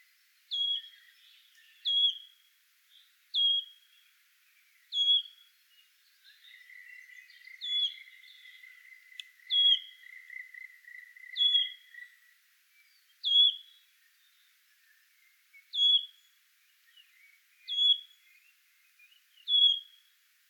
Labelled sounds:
Wood Warbler (Phylloscopus sibilatrix)
- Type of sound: alarm call
- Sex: male
- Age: adult
- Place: Neustadt bei Coburg, Oberfranken, Bayern, Germany
- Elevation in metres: 340
- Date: 2022-05-19 17:00